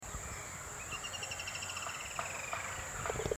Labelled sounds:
White-throated Kingfisher (Halcyon smyrnensis)
- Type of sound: song
- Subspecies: fusca
- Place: Baga Fields, Goa, India
- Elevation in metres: 3
- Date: 2010-01-08